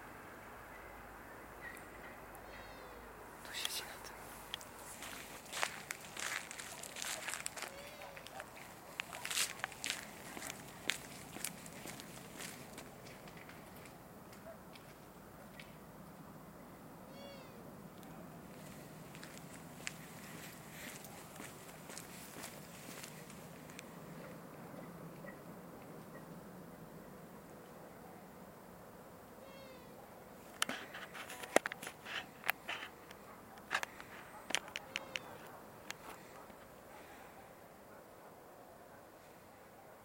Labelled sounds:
Long-eared Owl (Asio otus)
- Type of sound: call